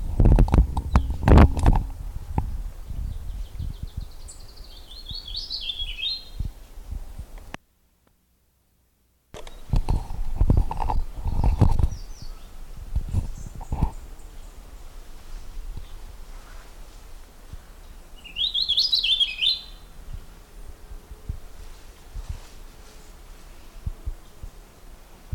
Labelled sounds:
Brown-capped Vireo (Vireo leucophrys)